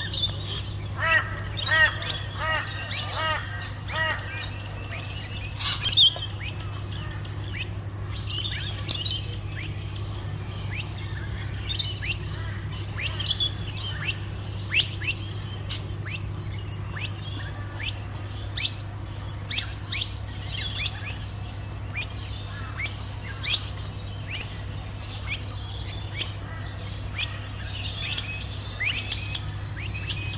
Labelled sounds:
Blue-faced Honeyeater (Entomyzon cyanotis)
- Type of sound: alarm call